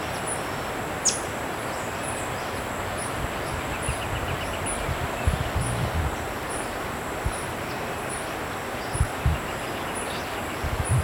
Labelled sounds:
Yellow-green Tanager (Bangsia flavovirens)
- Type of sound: call